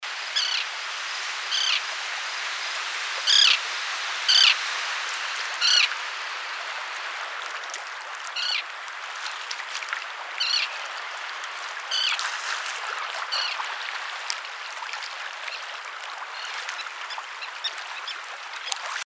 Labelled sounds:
Common Tern (Sterna hirundo)
- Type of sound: keear, kip
- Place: North Beach Park, Waukegan, Lake County, Illinois, United States
- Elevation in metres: 180
- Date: 2016-07-04 06:14